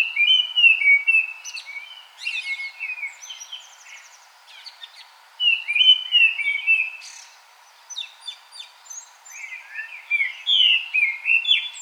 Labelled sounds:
Grey-winged Blackbird (Turdus boulboul)
- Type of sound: dawn song